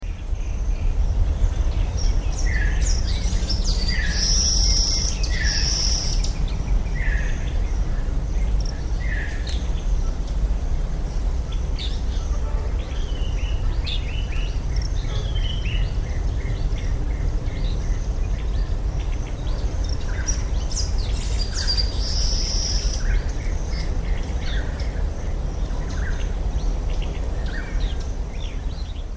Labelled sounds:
Village Weaver (Ploceus cucullatus)
- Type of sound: song
- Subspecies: cucullatus
- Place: Forêt de Bängr-Weoogo, Ouagadougou, Burkina Faso
- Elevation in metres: 290
- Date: 2011-05-14 08:30